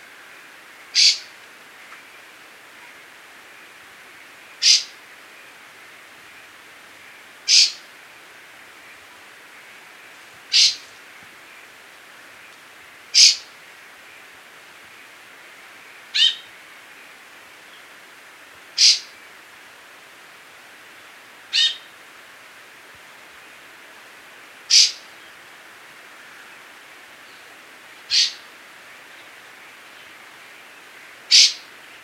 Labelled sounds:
Austral Thrush (Turdus falcklandii)
- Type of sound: call